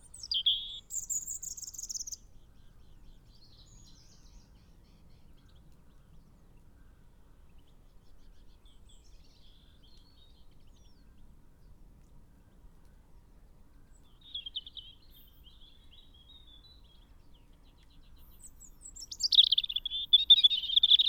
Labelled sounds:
European Robin (Erithacus rubecula)
- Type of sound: song